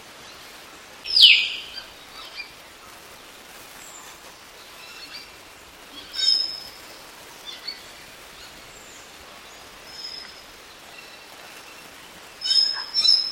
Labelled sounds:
Southern Hill Myna (Gracula indica)
- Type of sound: song
- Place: Kandy, Sri Lanka
- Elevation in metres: 600
- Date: 2014-12-11 06:30